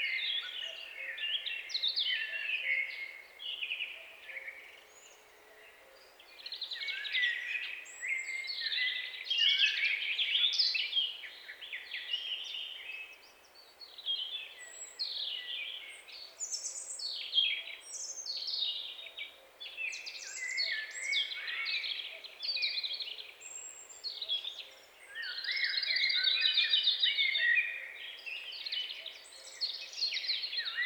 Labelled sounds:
European Robin (Erithacus rubecula)
- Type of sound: song